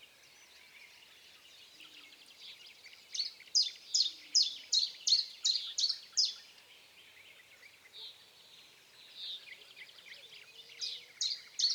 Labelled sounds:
Common Chiffchaff (Phylloscopus collybita)
- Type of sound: song